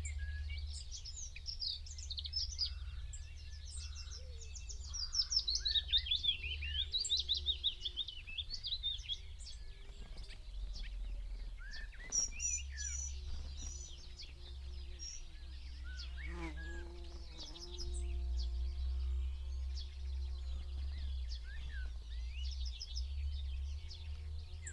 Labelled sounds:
Willow Warbler (Phylloscopus trochilus)